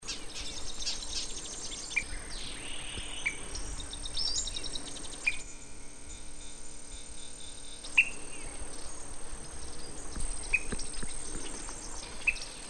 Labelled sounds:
Ash-throated Flycatcher (Myiarchus cinerascens)
- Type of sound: call, huit
- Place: Ursulo Galvan, Nayarit, Mexico
- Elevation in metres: 20
- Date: 2013-12-25 09:35